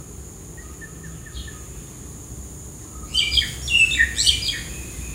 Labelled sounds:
Common Myna (Acridotheres tristis)
- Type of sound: call
- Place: Stapok area of Batu Kawa, Bahagian Kuching, Sarawak, Malaysia
- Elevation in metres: 20
- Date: 2018-11-20 07:08
- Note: Bird was perched on a wire calling with some other birds (including some Asian glossy starlings). Visually confirmed as this species. Same bird as XC442856